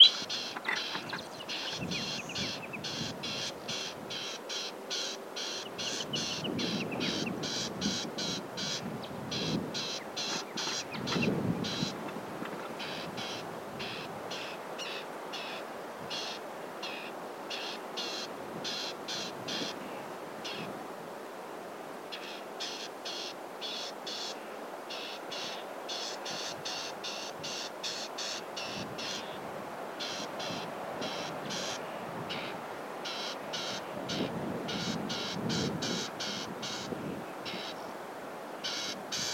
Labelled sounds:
Common Whitethroat (Curruca communis)
- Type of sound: alarm call
- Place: Klerksdorp, Southern DC, North West, South Africa
- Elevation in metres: 1400
- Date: 2017-01-01 15:30
- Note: Alarm call. In acacia thornveld. Male with white throat and russet wings